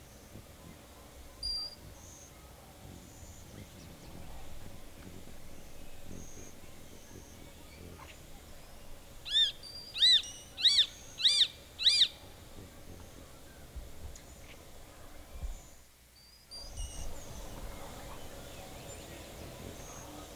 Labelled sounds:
Roadside Hawk (Rupornis magnirostris)
- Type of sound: song